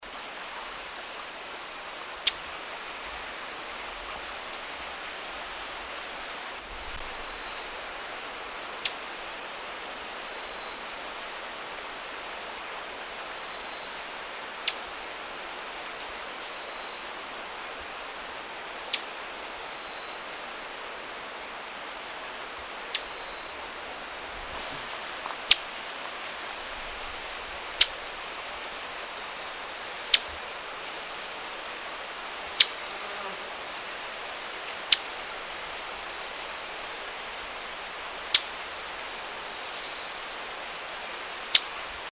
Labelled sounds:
Scaly-breasted Cupwing (Pnoepyga albiventer)
- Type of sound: call
- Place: Yongkola, Bhutan
- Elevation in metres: 1600
- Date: 2012-11-18 09:30
- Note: Bird calling in thick foliage near a river along the road. Not seen but there is the beginning of a song phrase around the 28 sec mark but it never did a full song